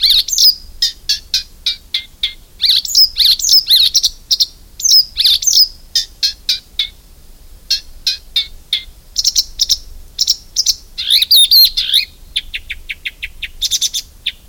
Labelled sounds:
Blyth's Reed Warbler (Acrocephalus dumetorum)
- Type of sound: song